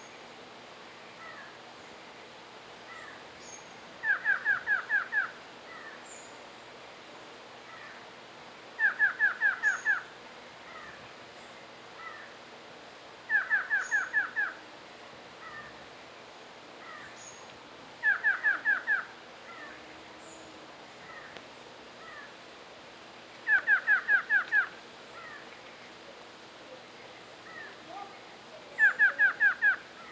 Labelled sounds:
Variable Antshrike (Thamnophilus caerulescens)
- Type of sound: song